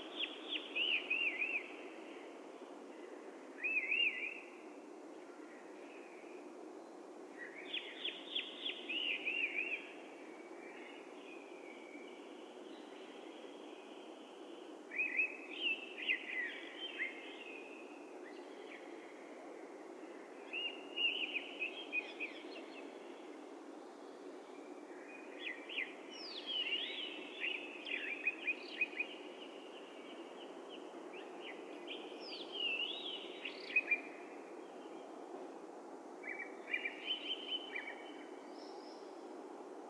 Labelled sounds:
Chinese Blackbird (Turdus mandarinus)
- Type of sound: dawn song